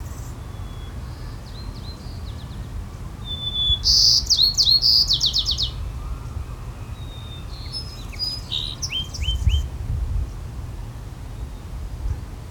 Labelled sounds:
White-crowned Sparrow (Zonotrichia leucophrys)
- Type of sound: song
- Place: Blaine, Whatcom County, Washington, United States
- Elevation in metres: 0
- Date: 2022-04-17 12:09